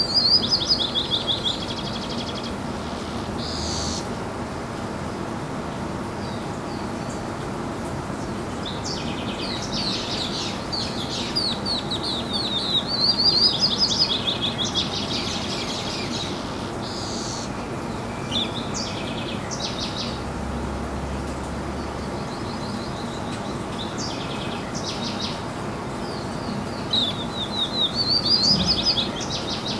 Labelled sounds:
Morelet's Seedeater (Sporophila morelleti)
- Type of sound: song